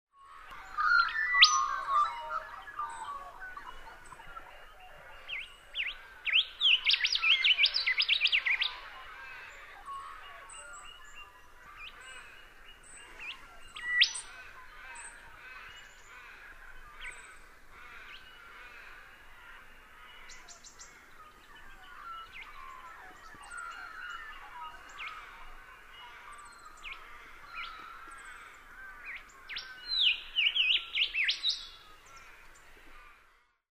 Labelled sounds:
Rufous Whistler (Pachycephala rufiventris)
- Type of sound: song
- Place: Tooborac State Forest, Victoria, Australia
- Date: 2023-10-15 07:00